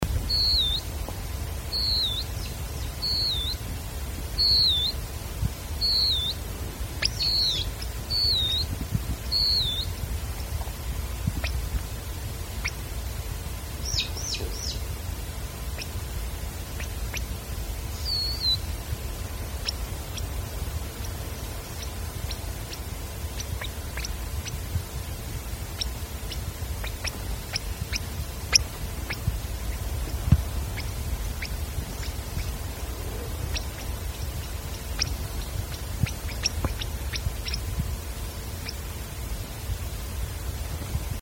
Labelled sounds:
Band-winged Nightjar (Systellura longirostris)
- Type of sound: call, song
- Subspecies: atripunctata
- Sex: male
- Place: Catamarca: between Las Juntas and La Silleta, Argentina
- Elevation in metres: 2000
- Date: 2022-11-27 05:39
- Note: Podocarpus forest. 2 males interacting